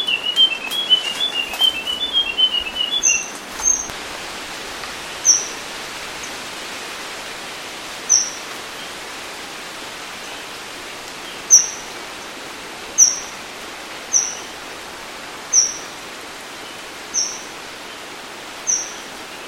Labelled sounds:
Matinan Blue Flycatcher (Cyornis sanfordi)
- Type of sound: song